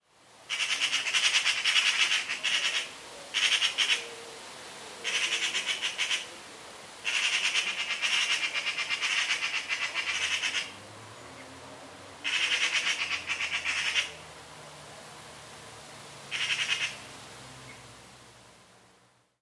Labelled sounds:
Eurasian Magpie (Pica pica)
- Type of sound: call
- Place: Aubagne, Bouches-du-Rhône, Provence-Alpes-Côte d'Azur, France
- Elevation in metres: 110
- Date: 2015-05-07 16:00